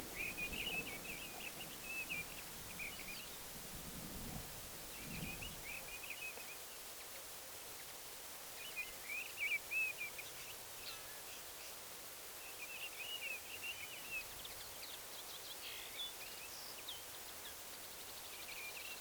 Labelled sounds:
Mistle Thrush (Turdus viscivorus)
- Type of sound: song, complex song
- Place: Arrondissement de Carpentras (near Bédoin), Vaucluse, Provence-Alpes-Côte d'Azur, France
- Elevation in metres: 1800
- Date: 2022-05-01 07:30